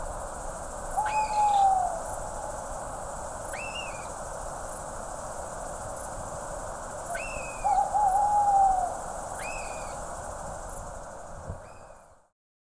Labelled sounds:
Tawny Owl (Strix aluco)
- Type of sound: song